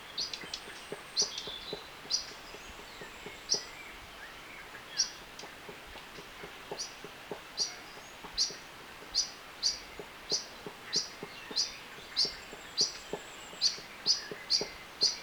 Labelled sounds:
Atlas Pied Flycatcher (Ficedula speculigera)